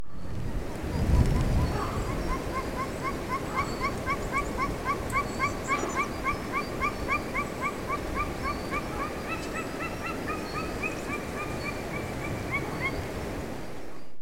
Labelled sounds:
Golden Eagle (Aquila chrysaetos)
- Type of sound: song
- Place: Arrondissement d'Ajaccio (near Évisa), Corse-du-Sud, Corsica, France
- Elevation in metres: 1400
- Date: 2022-04-19 19:30